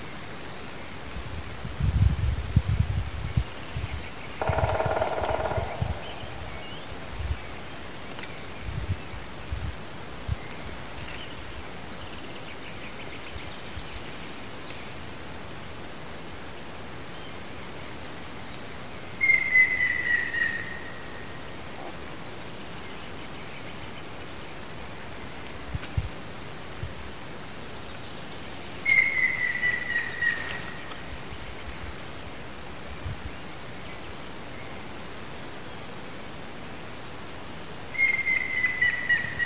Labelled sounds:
Grey-headed Woodpecker (Picus canus)
- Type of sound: song